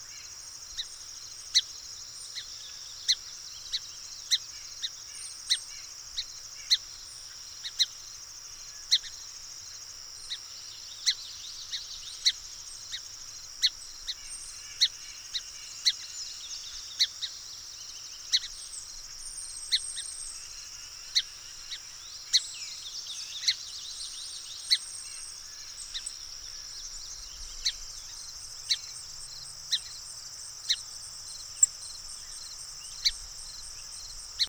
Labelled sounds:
Song Sparrow (Melospiza melodia)
- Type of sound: alarm call